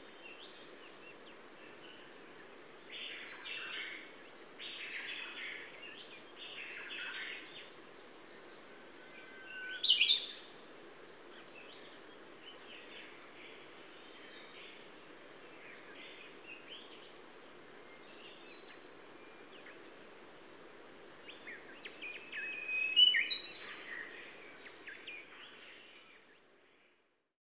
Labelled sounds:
Fiji Bush Warbler (Horornis ruficapilla)
- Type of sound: song